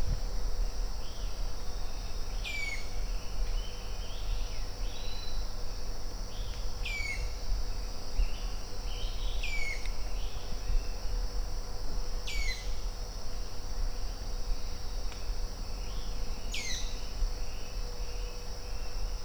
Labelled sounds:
Tawny-winged Woodcreeper (Dendrocincla anabatina)
- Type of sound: call